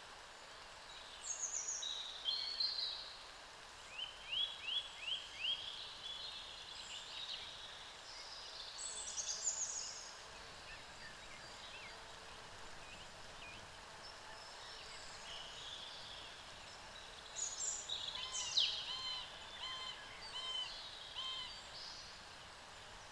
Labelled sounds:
Middle Spotted Woodpecker (Dendrocoptes medius)
- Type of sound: song